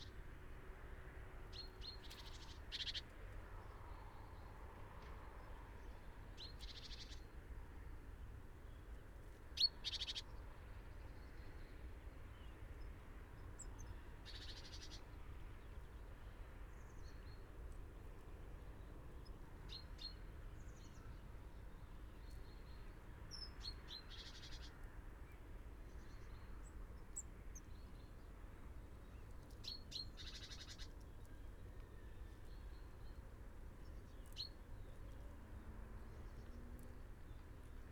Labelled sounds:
Great Tit (Parus major)
- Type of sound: call
- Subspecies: newtoni
- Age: adult
- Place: Ryedale District (near Helperthorpe), North Yorkshire, England, United Kingdom
- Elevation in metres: 80
- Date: 2020-01-17 08:29
- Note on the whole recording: Great tit call ... parabolic ... not filtered ... background noise ... rain